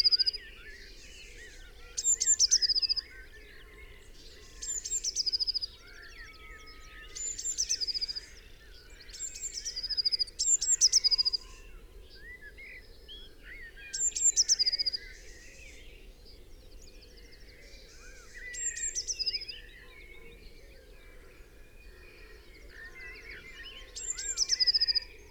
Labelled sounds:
Eurasian Blue Tit (Cyanistes caeruleus)
- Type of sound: call